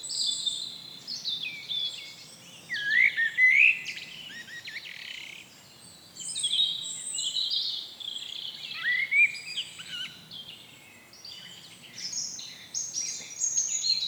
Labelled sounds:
Common Blackbird (Turdus merula)
- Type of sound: song